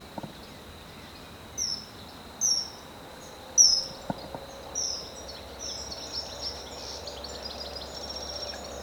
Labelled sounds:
Common Kingfisher (Alcedo atthis)
- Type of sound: flight call
- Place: Santiago (near Tavira), Tavira, Faro, Portugal
- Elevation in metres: 10
- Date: 2019-03-18 18:40